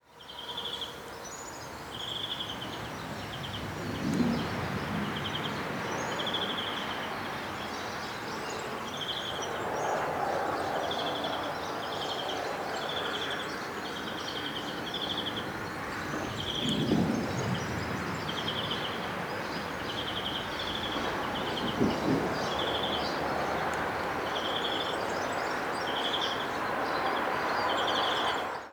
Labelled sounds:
European Greenfinch (Chloris chloris)
- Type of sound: song
- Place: Ribeira da Assêca - Ponte São Domingos, Tavira, Faro, Portugal
- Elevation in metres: 10
- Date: 2022-03-13 10:15